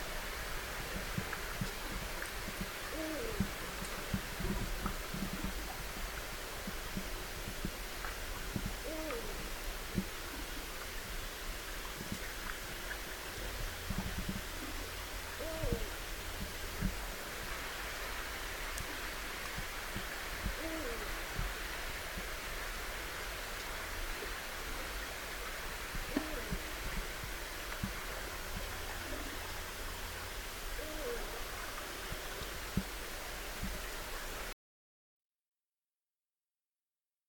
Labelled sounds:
Eurasian Eagle-Owl (Bubo bubo)
- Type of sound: song
- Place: Nyköping Municipality, Södermanlands län, Sweden
- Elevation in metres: 0
- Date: 2021-01-01 05:00